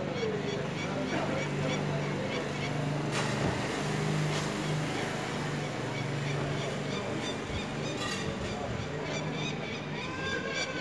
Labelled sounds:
Peregrine Falcon (Falco peregrinus)
- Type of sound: flight call